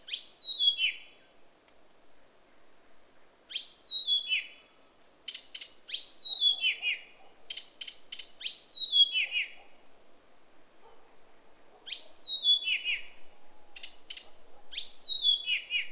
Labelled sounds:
Blyth's Reed Warbler (Acrocephalus dumetorum)